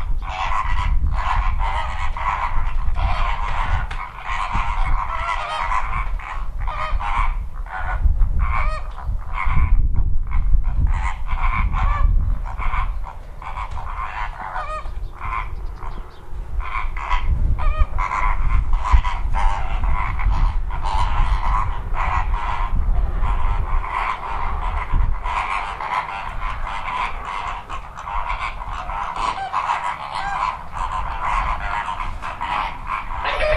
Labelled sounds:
Greater Flamingo (Phoenicopterus roseus)
- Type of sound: call